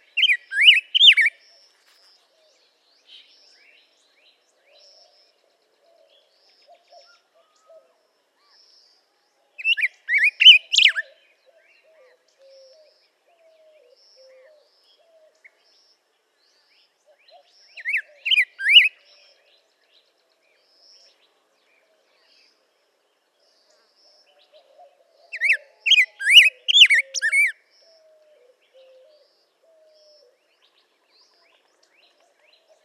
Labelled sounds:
Yellow Grosbeak (Pheucticus chrysopeplus)
- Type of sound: song